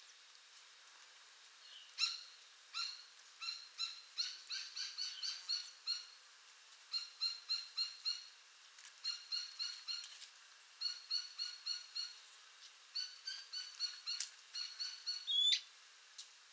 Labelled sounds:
Northern Beardless Tyrannulet (Camptostoma imberbe)